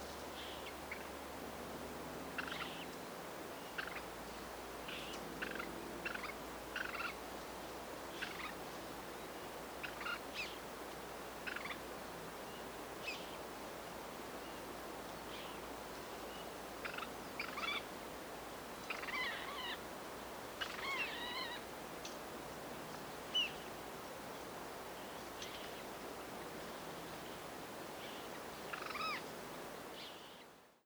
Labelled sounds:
Water Rail (Rallus aquaticus)